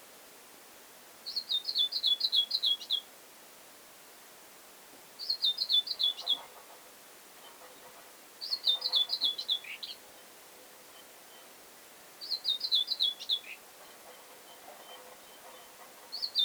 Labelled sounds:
Common Whitethroat (Curruca communis)
- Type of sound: song